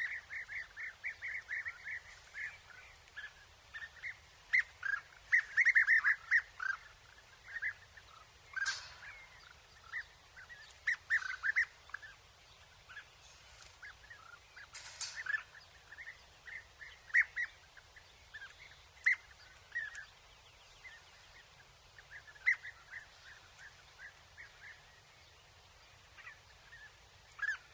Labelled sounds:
European Bee-eater (Merops apiaster)